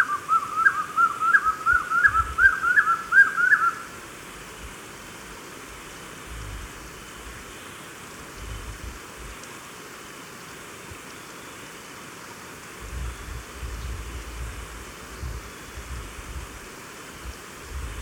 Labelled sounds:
Lyre-tailed Nightjar (Uropsalis lyra)
- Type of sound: song